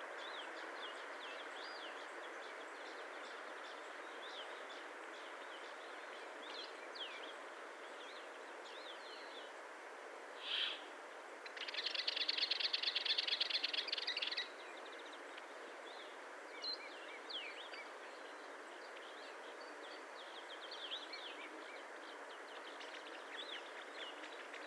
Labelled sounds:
Bay-vented Cotinga (Doliornis sclateri)
- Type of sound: call?